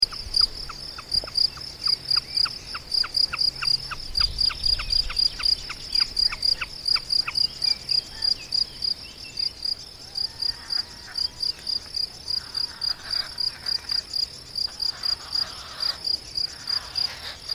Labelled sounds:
Common Snipe (Gallinago gallinago)
- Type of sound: alarm call, bird imitates a sick
- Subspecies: gallinago
- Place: Gmina Czosnów (near Brzozówka), nowodworski, mazowieckie, Poland
- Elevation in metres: 70
- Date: 2016-05-27 06:00
- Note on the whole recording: The adult bird imitates a sick: "limp, he has a broken wing, broken leg". Expels the cat